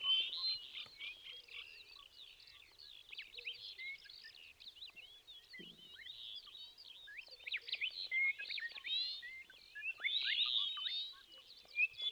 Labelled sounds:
Dupont's Lark (Chersophilus duponti)
- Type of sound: song